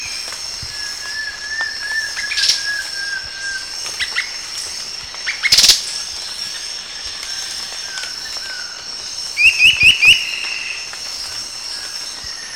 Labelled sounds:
Cinereous Antshrike (Thamnomanes caesius)
- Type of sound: call
- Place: Rio Grande area, Bolivar, Venezuela
- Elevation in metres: 100
- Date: 1994-04-17
- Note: ID certainty 90%. (Archiv. tape 7 side B track 28 seq. A)